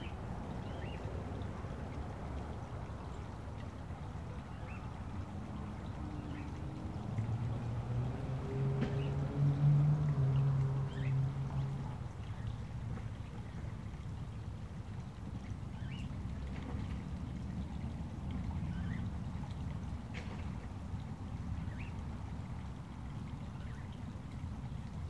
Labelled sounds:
Cockatiel (Nymphicus hollandicus)
- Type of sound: call